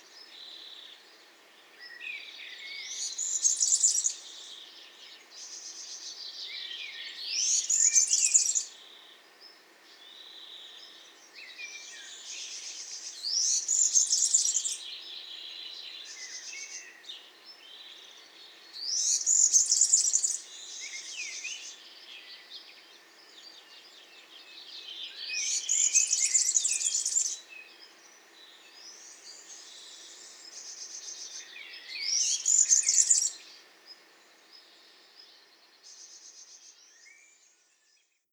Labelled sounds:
European Serin (Serinus serinus)
- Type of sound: song